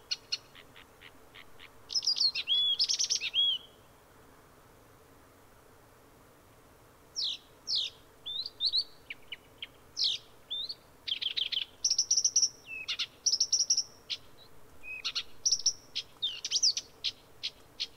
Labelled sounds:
Blyth's Reed Warbler (Acrocephalus dumetorum)